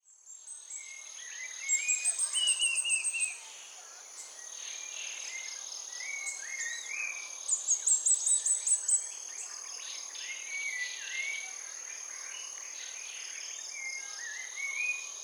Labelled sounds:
Little Bronze Cuckoo (Chrysococcyx minutillus)
- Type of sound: song
- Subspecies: peninsularis
- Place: Johor Bahru District (near Johor Bahru), Johor, Malaysia
- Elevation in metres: 0
- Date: 2023-08-06 08:00